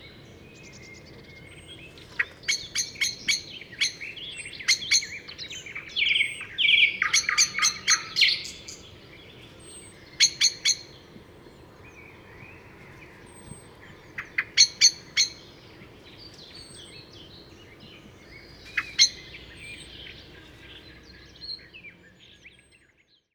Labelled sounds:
Common Blackbird (Turdus merula)